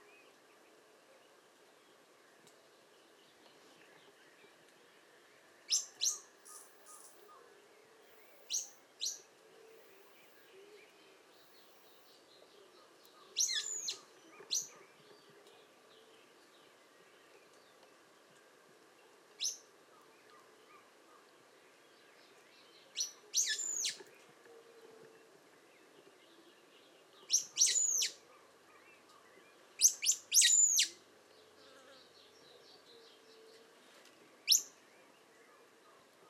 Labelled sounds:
Sulphur-bellied Flycatcher (Myiodynastes luteiventris)
- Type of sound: call